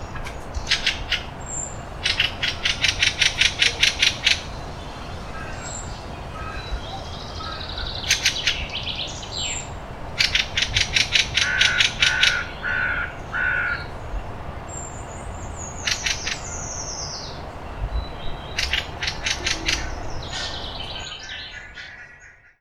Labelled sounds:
Fieldfare (Turdus pilaris)
- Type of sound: call